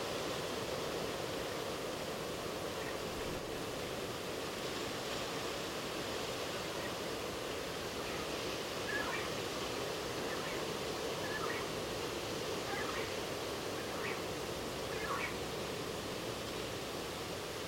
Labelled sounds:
Common Quail (Coturnix coturnix)
- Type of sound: call, flight call, nocturnal flight call
- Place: Great Britain (near Meppershall), Central Bedfordshire, England, United Kingdom
- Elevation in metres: 70
- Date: 2020-08-01 03:51
- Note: Recorder runs all night in garden. Very weak recording - Audacity Noise Reduction applied + 300Hz low-cut filter set on recorder